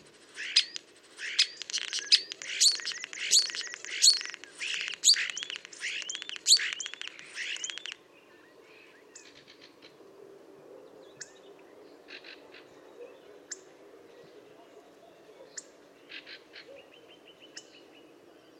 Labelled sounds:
Common Starling (Sturnus vulgaris)
- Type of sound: song